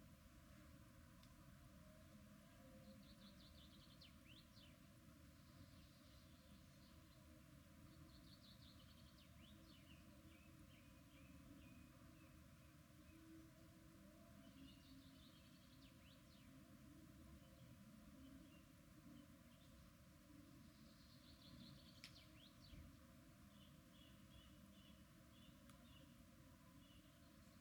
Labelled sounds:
Song Thrush (Turdus philomelos)